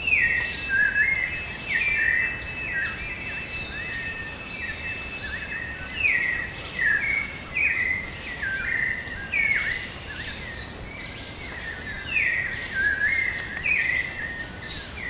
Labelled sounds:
White-necked Thrush (Turdus albicollis)
- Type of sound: song